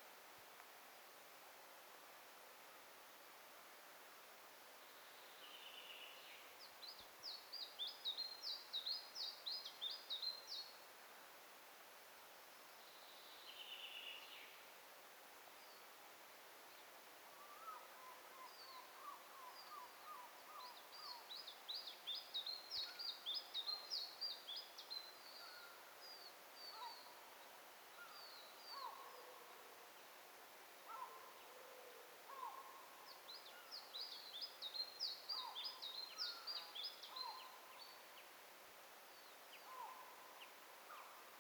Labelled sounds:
Common Chiffchaff (Phylloscopus collybita)
- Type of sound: song